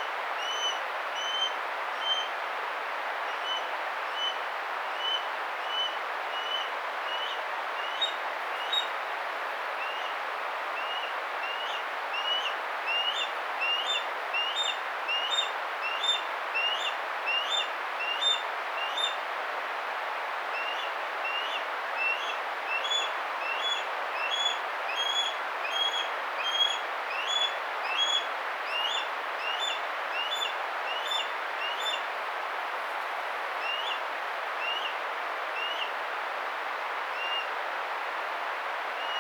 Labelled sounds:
Harris's Hawk (Parabuteo unicinctus)